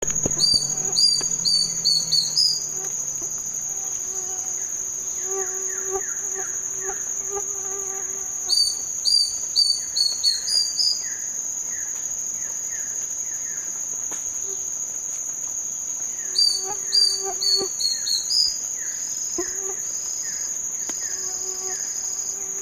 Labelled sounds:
Esmeraldas Antbird (Sipia nigricauda)
- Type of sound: song
- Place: Reserva Natural Comunitaria Indigena Awà La Nutria Piman, Barbacoas, Nariño, Colombia
- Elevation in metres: 800
- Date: 2016-08-14 09:00
- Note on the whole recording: Bird responding strongly to speculative playback in densely vegetated, regenerating landslide opening in wet foothill forest